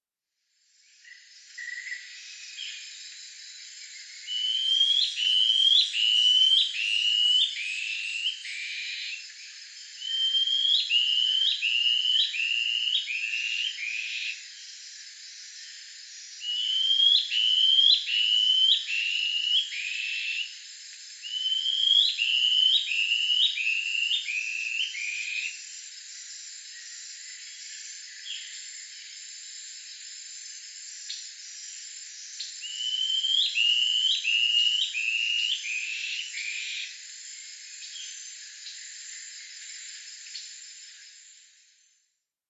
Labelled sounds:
White-throated Antbird (Oneillornis salvini)
- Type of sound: song
- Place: Pantiacolla Lodge, Madre de Dios, Peru
- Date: 2009-07-27 16:00
- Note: ID certainty 100%. (Archiv. tape 545 side A track 92 seq. A)